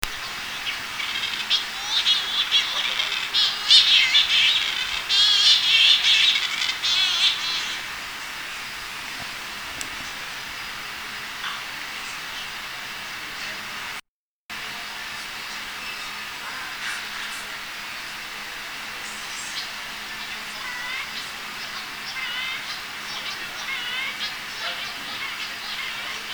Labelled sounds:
Cory's Shearwater (Calonectris borealis)
- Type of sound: call
- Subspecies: borealis
- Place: Porto Moniz, Madeira, Portugal
- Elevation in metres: 20
- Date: 2012-08-15
- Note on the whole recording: calls of birds flying through the streets of Porto Moniz